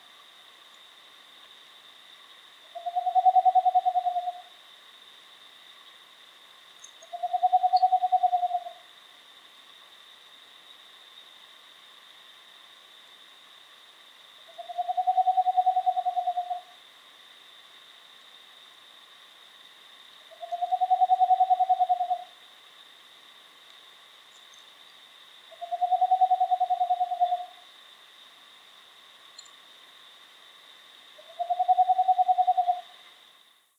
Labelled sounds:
Boreal Owl (Aegolius funereus)